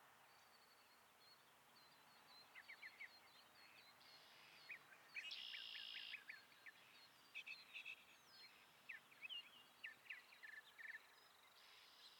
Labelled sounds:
Northern Mockingbird (Mimus polyglottos)
- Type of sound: song